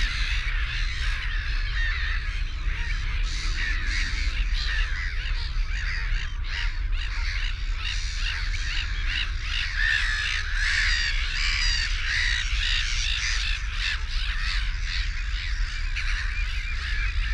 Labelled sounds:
Black-headed Gull (Chroicocephalus ridibundus)